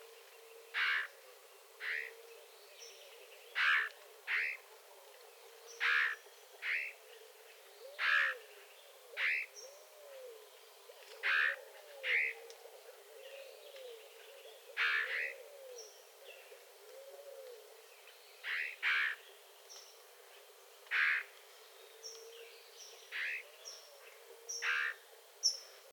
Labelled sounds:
Spot-breasted Antvireo (Dysithamnus stictothorax)
- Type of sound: call